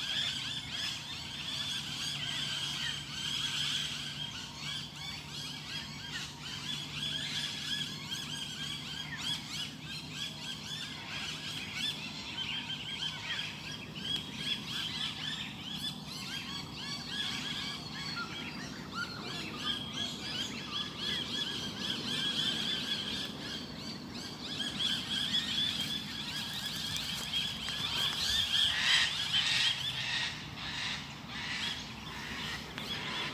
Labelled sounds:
Blue-faced Honeyeater (Entomyzon cyanotis)
- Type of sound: call